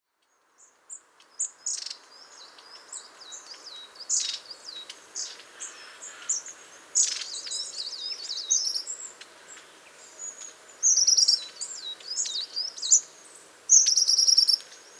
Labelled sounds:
Long-tailed Tit (Aegithalos caudatus)
- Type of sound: call
- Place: Serrada di Folgaria, Trento, Trentino-Alto Adige, Italy
- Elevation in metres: 1300
- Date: 2017-08-12 08:30